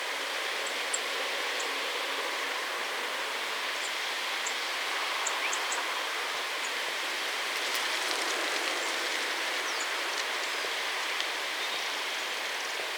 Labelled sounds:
Little Bunting (Emberiza pusilla)
- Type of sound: call, flight call
- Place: Ouessant, Finistère, Bretagne, France
- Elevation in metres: 10
- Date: 2017-11-01 13:00